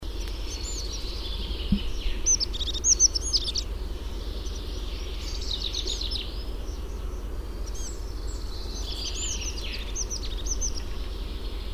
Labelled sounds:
European Crested Tit (Lophophanes cristatus)
- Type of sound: alarm call, song
- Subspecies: cristatus
- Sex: female, male
- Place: Iisaku Parish, Ida-Viru County, Estonia
- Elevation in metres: 50
- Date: 2010-04-30 9:30
- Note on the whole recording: Begining with female, ending with alarm call